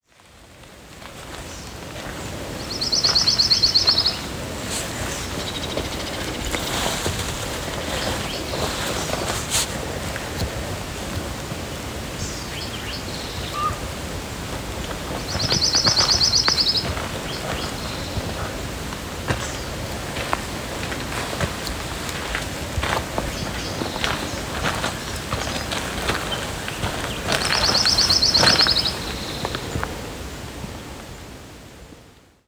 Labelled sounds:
Colima Warbler (Leiothlypis crissalis)
- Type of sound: song
- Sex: male
- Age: adult
- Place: Big Bend National Park, Brewster County, Texas, United States
- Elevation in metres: 2000
- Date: 2023-05-11 8:14
- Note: warbler singing from near the top of several pines